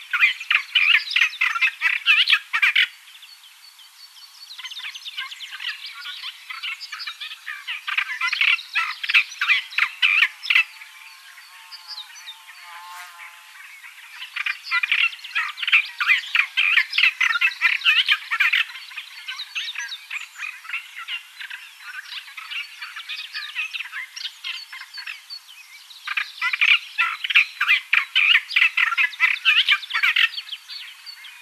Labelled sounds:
Olive-tree Warbler (Hippolais olivetorum)
- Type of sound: song